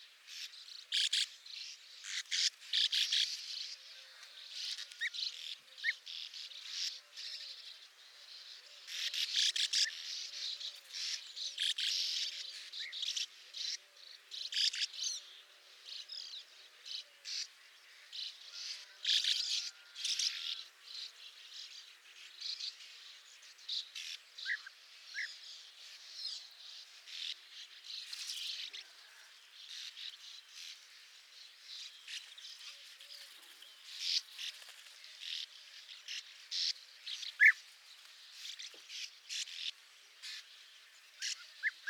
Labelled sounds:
Sand Martin (Riparia riparia)